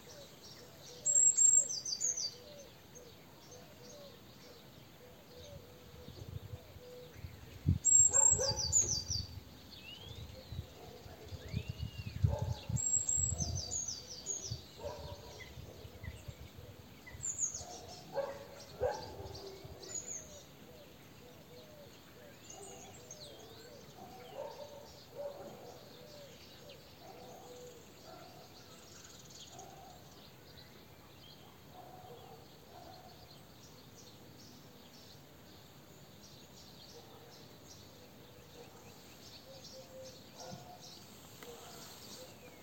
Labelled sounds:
Eurasian Blue Tit (Cyanistes caeruleus)